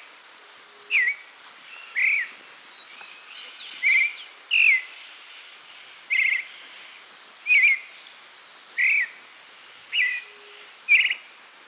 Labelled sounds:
Creamy-bellied Thrush (Turdus amaurochalinus)